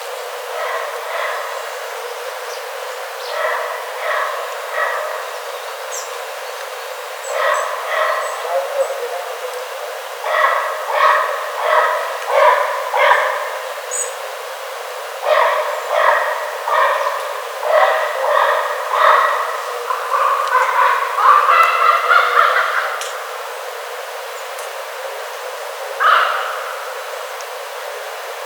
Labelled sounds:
Northern Raven (Corvus corax)
- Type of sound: call
- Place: Baikal Ringing Station, Tankhoy, Irkutsk, Russian Federation
- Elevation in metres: 440
- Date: 2018-06-08 14:44
- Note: Volume increase and high pass filter used. Raven flyby a bit of echo effect